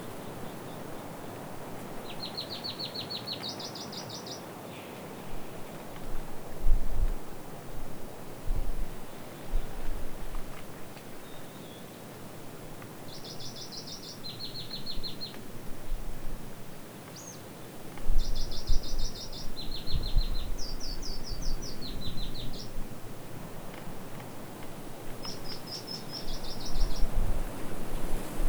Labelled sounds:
Tropical Gnatcatcher (Polioptila plumbea)
- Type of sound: song
- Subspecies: atricapilla
- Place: Pedra da Janela, Boa Nova, Bahia, Brazil
- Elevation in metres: 900
- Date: 2018-09-14 10:20